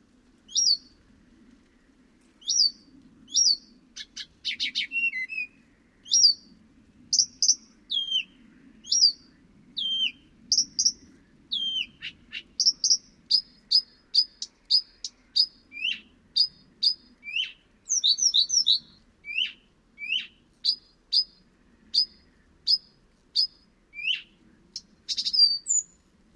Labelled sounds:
Blyth's Reed Warbler (Acrocephalus dumetorum)
- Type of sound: song